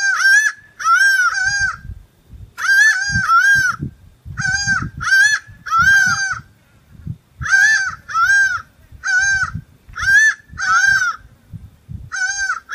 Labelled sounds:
Laughing Falcon (Herpetotheres cachinnans)
- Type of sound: song